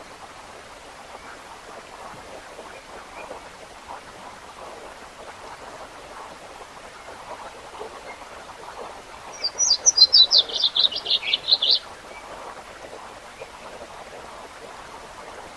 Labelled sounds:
Semicollared Flycatcher (Ficedula semitorquata)
- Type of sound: song